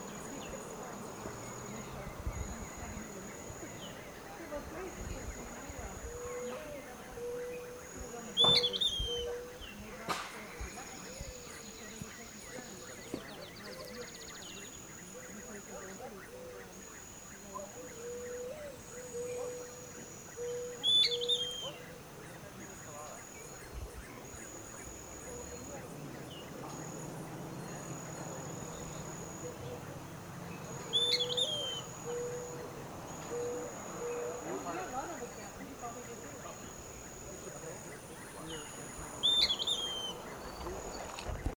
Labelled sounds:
Puerto Rican Flycatcher (Myiarchus antillarum)
- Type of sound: song